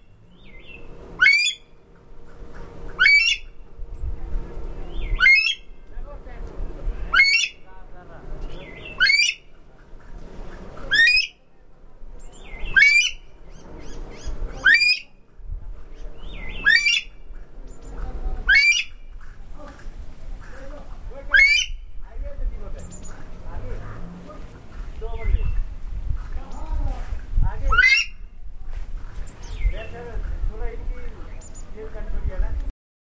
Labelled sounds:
Himalayan Monal (Lophophorus impejanus)